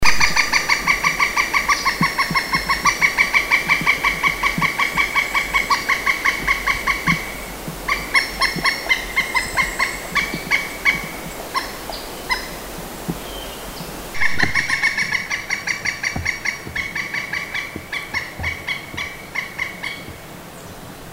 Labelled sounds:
Pileated Woodpecker (Dryocopus pileatus)
- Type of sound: call
- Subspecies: pileatus
- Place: Talladega National Forest, Munford, Alabama, United States
- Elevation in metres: 100
- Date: 2010-10-18
- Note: Call from a close bird foraging up a trunk then moving farther away calls given in both perched and flight